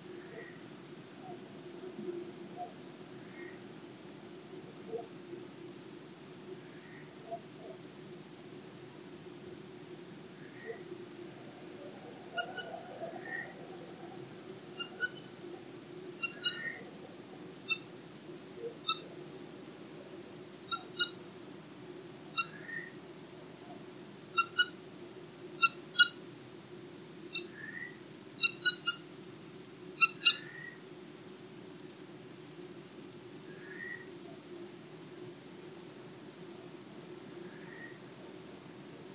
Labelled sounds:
Common Moorhen (Gallinula chloropus)
- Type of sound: call